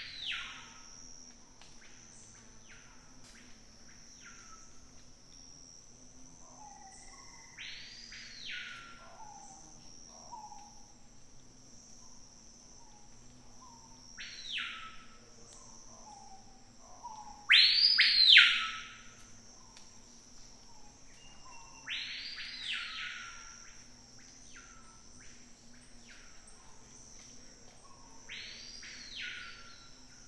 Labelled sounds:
Screaming Piha (Lipaugus vociferans)
- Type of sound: song